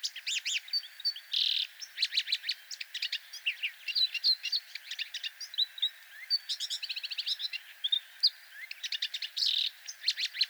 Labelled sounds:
Lawrence's Goldfinch (Spinus lawrencei)